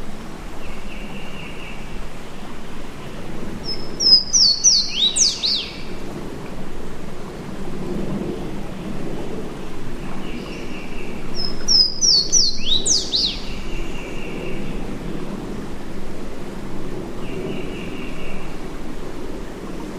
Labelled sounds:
Swainson's Warbler (Limnothlypis swainsonii)
- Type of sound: song